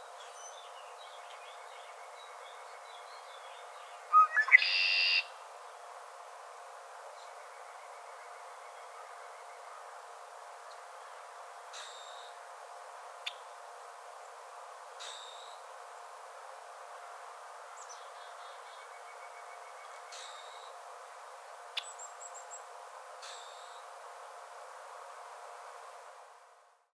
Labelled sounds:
Red-winged Blackbird (Agelaius phoeniceus)